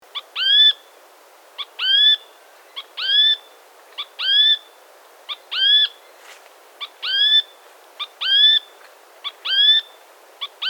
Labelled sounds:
Rufous Spinetail (Synallaxis unirufa)
- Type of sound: song
- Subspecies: unirufa
- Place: R. N. Rio Blanco, Caldas, Colombia
- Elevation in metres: 2600
- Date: 2008-07-20 07:40